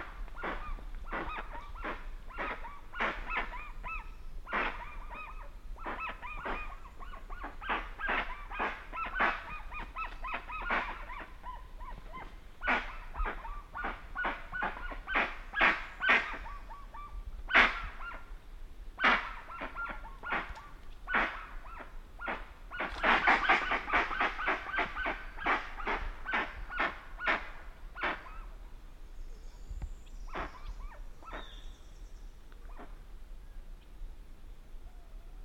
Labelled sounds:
Yungas Guan (Penelope bridgesi)